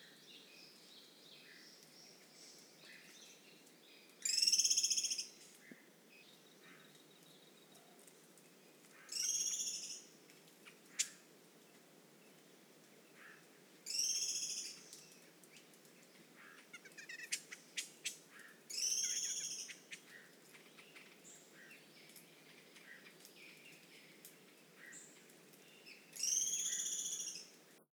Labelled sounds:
Drab-breasted Bamboo Tyrant (Hemitriccus diops)
- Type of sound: song